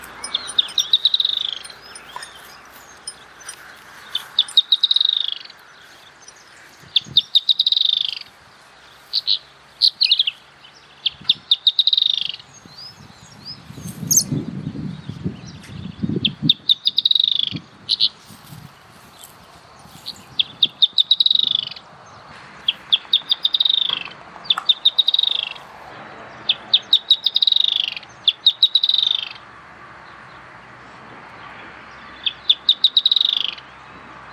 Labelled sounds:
Firewood-gatherer (Anumbius annumbi)
- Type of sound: song
- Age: adult
- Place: Rio Grande, Rio Grande do Sul, Brazil
- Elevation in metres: 10
- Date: 2021-11-11 7:15